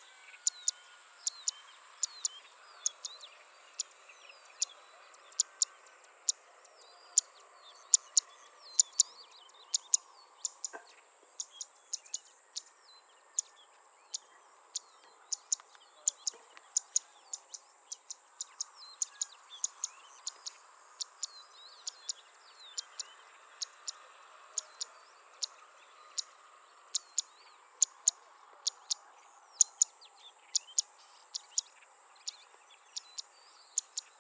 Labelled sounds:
Zitting Cisticola (Cisticola juncidis)
- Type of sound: song